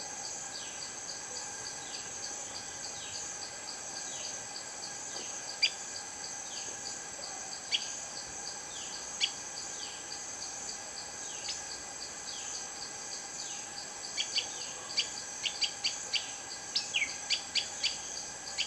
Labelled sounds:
Common Tailorbird (Orthotomus sutorius)
- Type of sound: alarm call